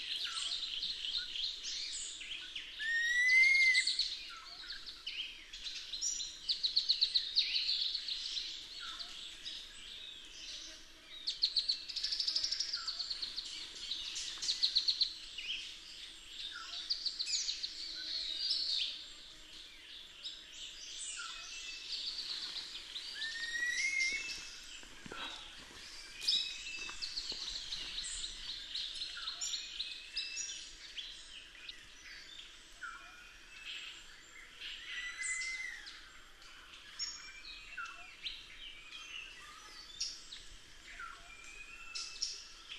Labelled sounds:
Buff-spotted Woodpecker (Pardipicus nivosus)
- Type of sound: call